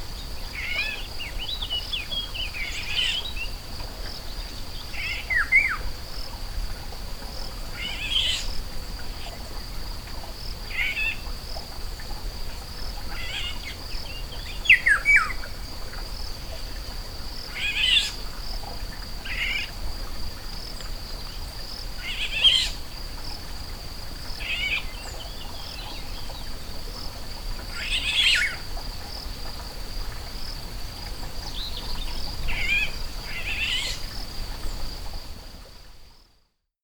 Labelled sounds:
Eurasian Golden Oriole (Oriolus oriolus)